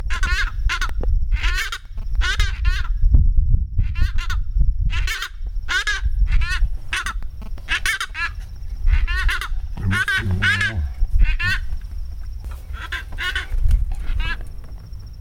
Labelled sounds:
White-bellied Bustard (Eupodotis senegalensis)
- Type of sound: call
- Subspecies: erlangeri
- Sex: male
- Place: Nairobi National Park, Kenya
- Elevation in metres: 1540
- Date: 2023-04-01 16:00